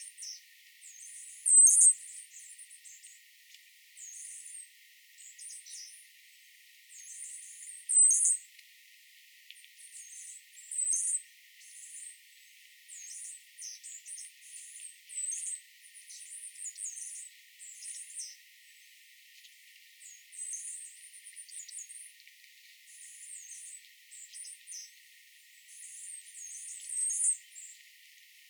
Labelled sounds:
Uniform Finch (Haplospiza unicolor)
- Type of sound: song